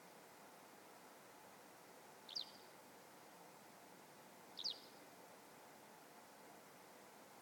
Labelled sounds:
Eurasian Skylark (Alauda arvensis)
- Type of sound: nocturnal flight call
- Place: Coulaines, Sarthe, Pays de la Loire, France
- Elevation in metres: 50
- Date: 2020-10-31 03:30